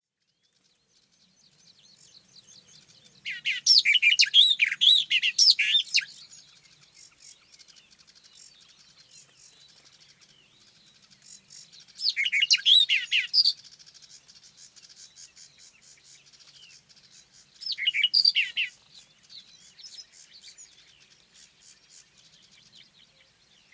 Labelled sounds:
Barred Warbler (Curruca nisoria)
- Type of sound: song
- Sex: male
- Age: adult
- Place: Gmina Trzcianne (near Gugny), Mońki County, Podlaskie Voivodeship, Poland
- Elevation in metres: 100
- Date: 2023-06-02 05:38